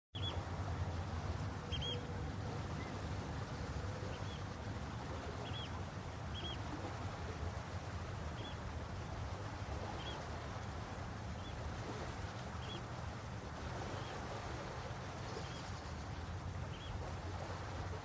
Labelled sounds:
Eurasian Oystercatcher (Haematopus ostralegus)
- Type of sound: alarm call
- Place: Monvalle, Varese, Lombardy, Italy
- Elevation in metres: 190
- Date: 2012-09-24 18:00